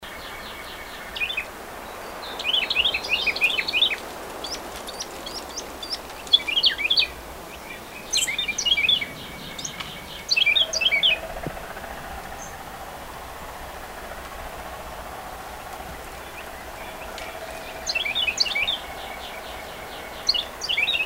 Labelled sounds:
Carolina Wren (Thryothorus ludovicianus)
- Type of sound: begging call, song
- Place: Warbler Vista, Balcones Canyonlands NWR, Williamson County, Texas, United States
- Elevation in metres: 360
- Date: 2013-06-27 09:30